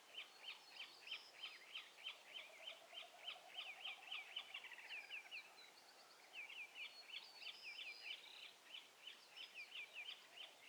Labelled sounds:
Semipalmated Plover (Charadrius semipalmatus)